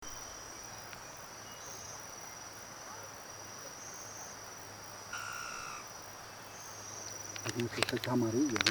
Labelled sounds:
Northern Bentbill (Oncostoma cinereigulare)
- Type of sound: call
- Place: Reserva de Vida Silvestre El Armado, Olancho, Honduras
- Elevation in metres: 1800
- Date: 2017-08-16 14:30